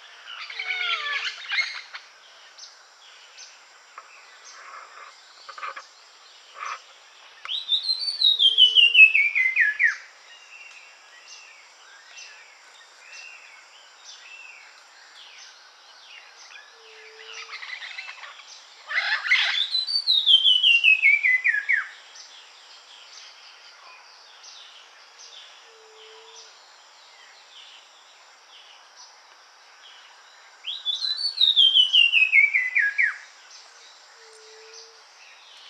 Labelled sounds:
Sumichrast's Wren (Hylorchilus sumichrasti)
- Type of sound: song